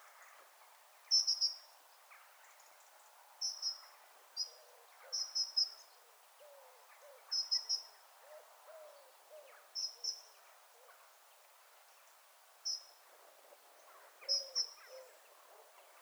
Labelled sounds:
Dunnock (Prunella modularis)
- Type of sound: call
- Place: Kerlouan, France
- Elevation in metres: 10
- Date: 2023-11-24 08:30